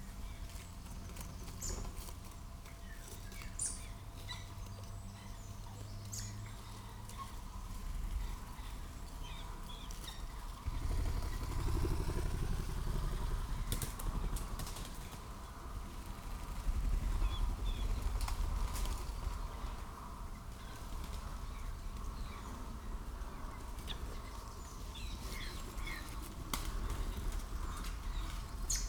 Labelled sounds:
Common Pheasant (Phasianus colchicus)